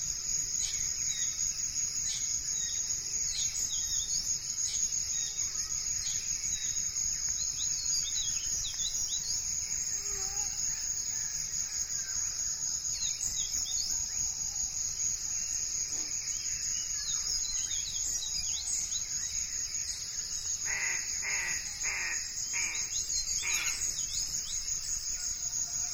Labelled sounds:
Slender-billed Crow (Corvus enca)
- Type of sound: call